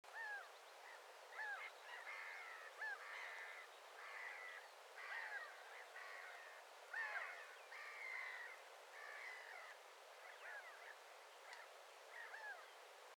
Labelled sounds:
Black-headed Gull (Chroicocephalus ridibundus)
- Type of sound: call
- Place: Popowo Koscielne, Poland
- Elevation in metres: 54
- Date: 2012-03-24 11:00